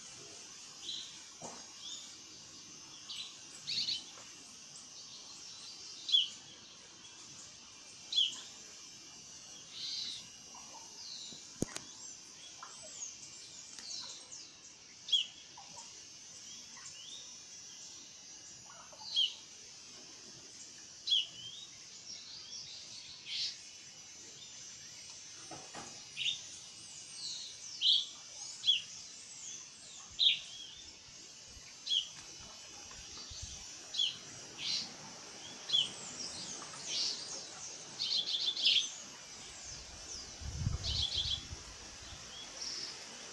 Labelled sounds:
Thick-billed Euphonia (Euphonia laniirostris)